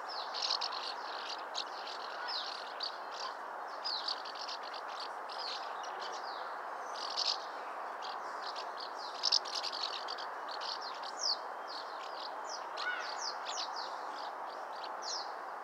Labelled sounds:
Common House Martin (Delichon urbicum)
- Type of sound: flight call